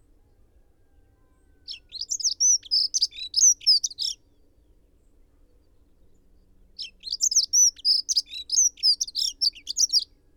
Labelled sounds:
Dunnock (Prunella modularis)
- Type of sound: song